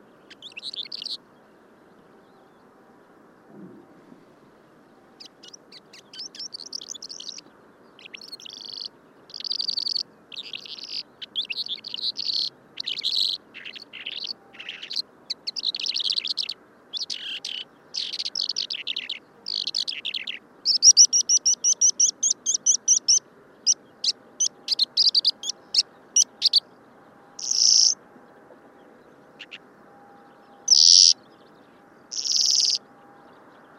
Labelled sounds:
Calandra Lark (Melanocorypha calandra)
- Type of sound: song